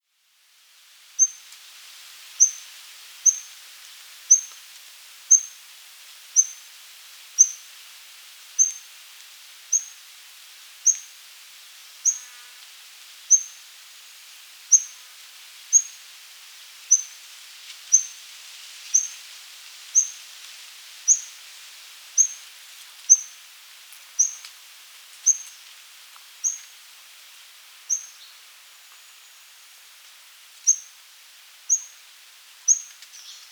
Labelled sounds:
Plain Flowerpecker (Dicaeum minullum)
- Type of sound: song
- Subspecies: olivaceum
- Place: Huay Laeng Royal Project, Wiang Kaen District, Chiang Rai, Thailand
- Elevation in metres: 1100
- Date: 2023-02-11 15:20
- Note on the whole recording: Same individual as XC779916 & XC779917